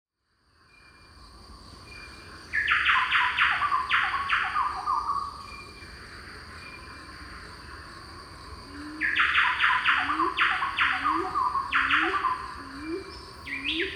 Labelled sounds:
Chowchilla (Orthonyx spaldingii)
- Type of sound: song
- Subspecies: spaldingii
- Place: Paluma Range National Park, Queensland, Australia
- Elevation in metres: 900
- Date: 2022-02-11 07:30